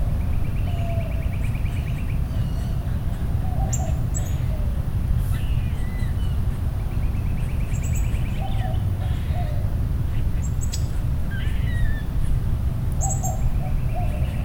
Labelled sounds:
Northern Cardinal (Cardinalis cardinalis)